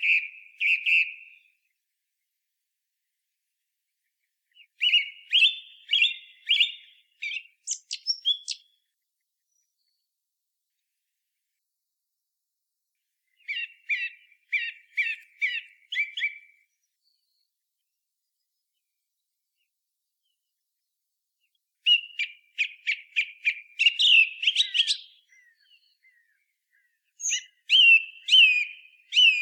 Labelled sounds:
Song Thrush (Turdus philomelos)
- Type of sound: song